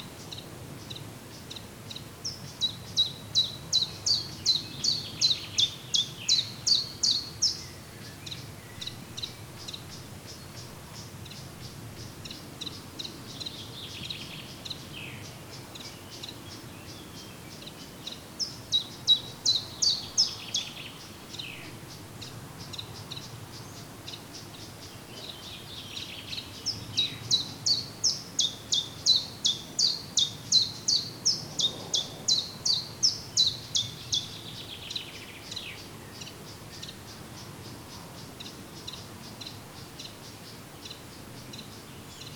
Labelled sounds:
Common Chiffchaff (Phylloscopus collybita)
- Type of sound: song